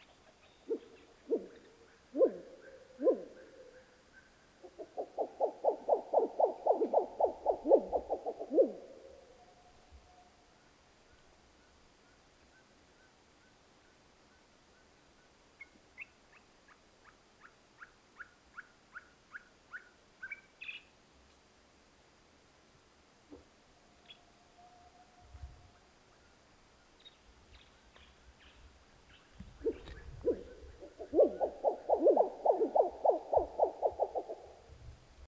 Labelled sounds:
Mottled Owl (Strix virgata)